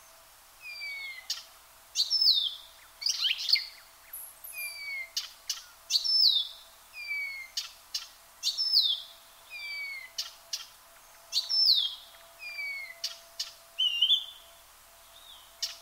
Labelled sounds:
Blyth's Reed Warbler (Acrocephalus dumetorum)